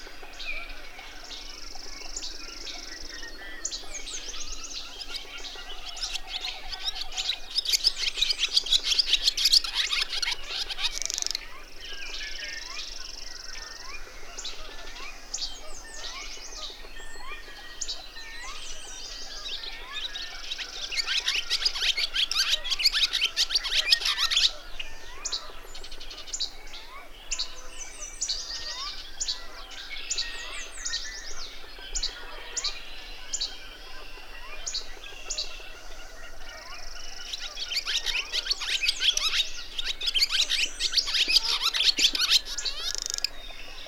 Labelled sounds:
Barn Swallow (Hirundo rustica)
- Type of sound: song